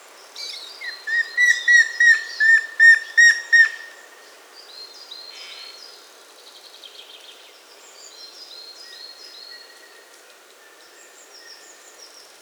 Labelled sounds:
Grey-headed Woodpecker (Picus canus)
- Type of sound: song
- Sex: female
- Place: Włodawa (near Żłobek), włodawski, lubelskie, Poland
- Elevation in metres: 160
- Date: 2019-03-21 09:00